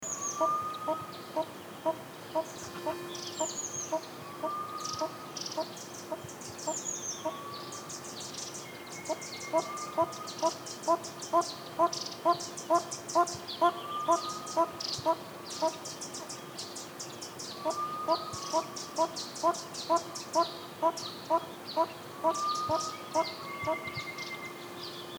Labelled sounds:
Blyth's Tragopan (Tragopan blythii)
- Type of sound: call
- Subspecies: blythii
- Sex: male
- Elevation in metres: 2400
- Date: 2013-04-10 15:07
- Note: Calls of a male sitting on an open branch on the slope some 20m below me